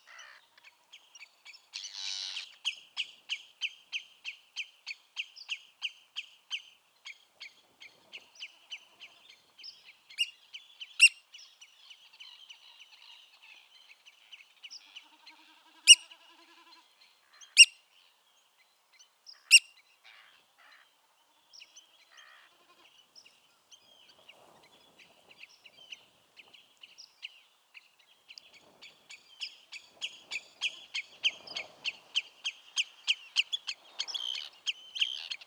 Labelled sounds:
Arctic Tern (Sterna paradisaea)